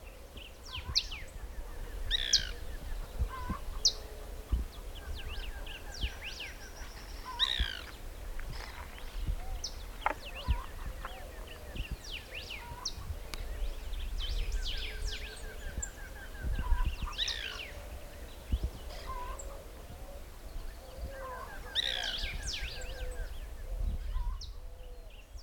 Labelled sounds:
White Woodpecker (Melanerpes candidus)
- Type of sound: call
- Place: Mina Clavero, Córdoba, Argentina
- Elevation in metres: 900
- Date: 2021-10-10 09:14
- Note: Caminos adyacentes al "Camino la Gloria" a 3 km al Oeste del Arroyo los Sauces Roads adjacent to "Camino la Gloria" 3 km West of Arroyo los Sauces